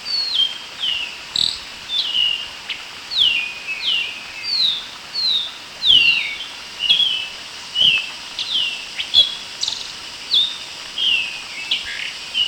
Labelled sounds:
Everett's Thrush (Zoothera everetti)
- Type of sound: song